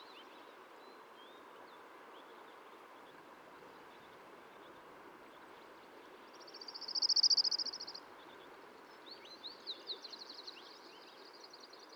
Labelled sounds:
Orange-crowned Warbler (Leiothlypis celata)
- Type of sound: song